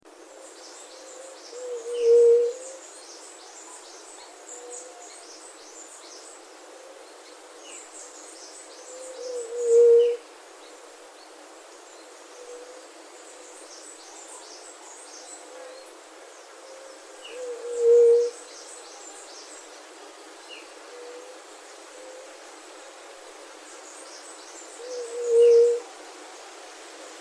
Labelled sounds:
White-tipped Dove (Leptotila verreauxi)
- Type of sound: song
- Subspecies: verreauxi
- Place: Mata de Caña, 14 km W and 21 km S Mantecal, Apure, Venezuela
- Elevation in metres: 82
- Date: 1984-12-09